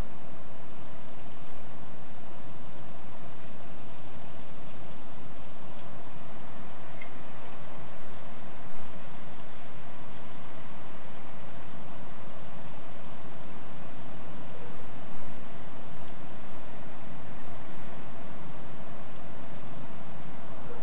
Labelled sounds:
Tawny Owl (Strix aluco)